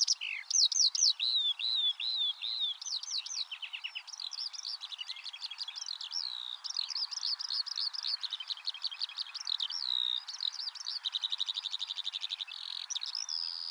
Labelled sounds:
Eurasian Skylark (Alauda arvensis)
- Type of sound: song